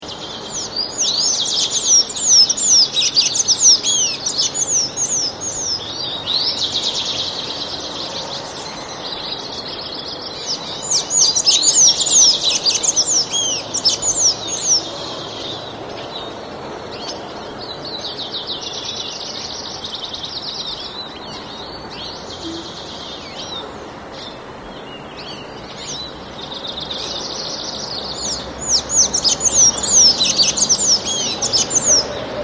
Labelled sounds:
Sayaca Tanager (Thraupis sayaca)
- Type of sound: song
- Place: Cochabamba City, Cochabamba, Bolivia
- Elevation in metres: 2600
- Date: 1997-01-14